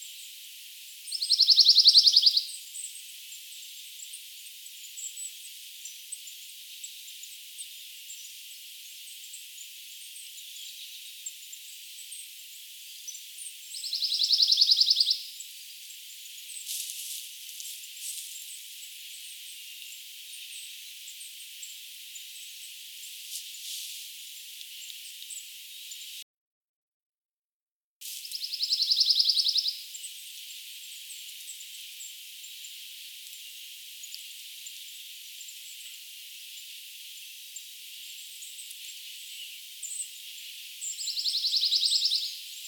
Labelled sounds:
Golden-crowned Kinglet (Regulus satrapa)